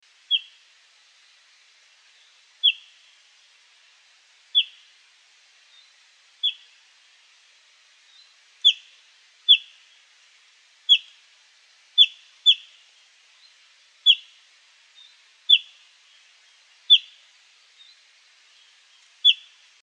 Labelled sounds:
Bianchi's Warbler (Phylloscopus valentini)
- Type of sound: call
- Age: adult
- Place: Hubei Province Shen Nongjia NR, China
- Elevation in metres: 2500
- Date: 2021-05-15 17:22